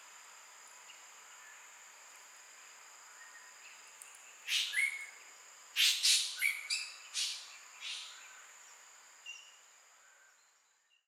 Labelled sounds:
Crow-billed Drongo (Dicrurus annectens)